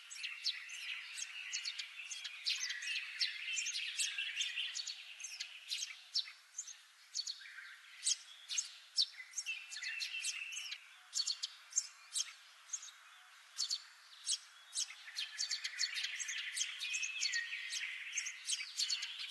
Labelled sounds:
Eurasian Tree Sparrow (Passer montanus)